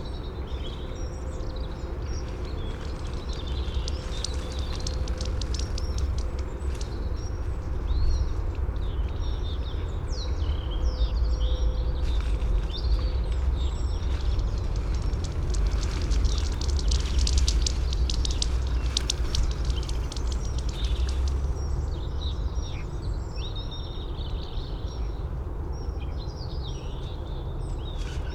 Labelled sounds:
Corn Bunting (Emberiza calandra)
- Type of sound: call